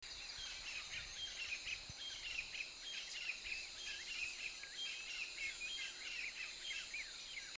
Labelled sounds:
Crested Francolin (Ortygornis sephaena)
- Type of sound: call
- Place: Kerio Valley, Kenya
- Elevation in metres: 1100
- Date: 2012-03-01 00:00